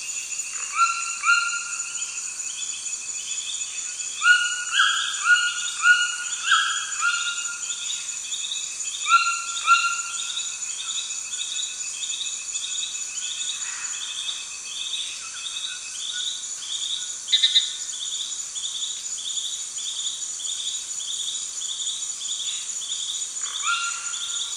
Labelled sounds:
White-throated Toucan (Ramphastos tucanus)
- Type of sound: call